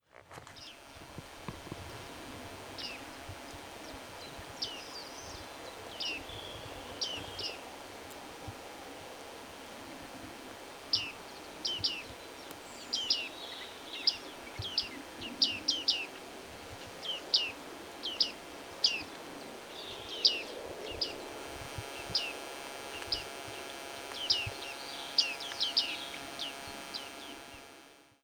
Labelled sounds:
Bearded Reedling (Panurus biarmicus)
- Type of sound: call
- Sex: female, male
- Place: Broadland (near Strumpshaw), Norfolk, England, United Kingdom
- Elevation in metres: 0
- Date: 2017-06-10 07:00